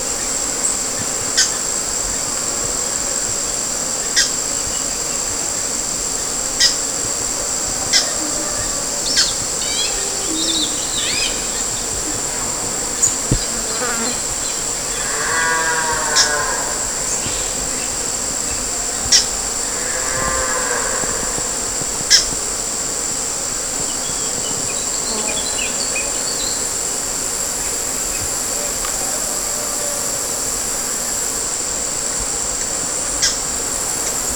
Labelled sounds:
Olive Sunbird (Cyanomitra olivacea)
- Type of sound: call
- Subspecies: granti
- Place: Pemba North, Ngezi Forest edge, Tanzania
- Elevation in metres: 35
- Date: 2021-01-17 07:09